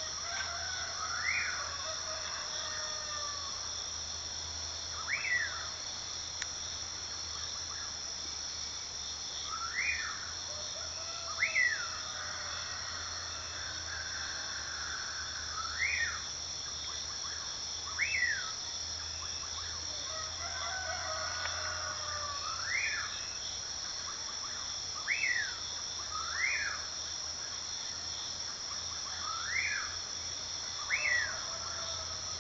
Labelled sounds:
Pauraque (Nyctidromus albicollis)
- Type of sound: song